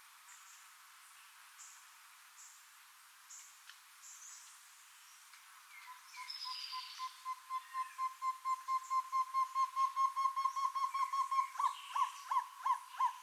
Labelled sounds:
Short-tailed Antthrush (Chamaeza campanisona)
- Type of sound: song